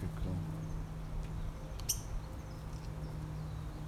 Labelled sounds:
Black-headed Grosbeak (Pheucticus melanocephalus)
- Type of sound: call
- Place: Griffith Park (near Los Angeles), Los Angeles County, California, United States
- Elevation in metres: 300
- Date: 2023-10-01 09:00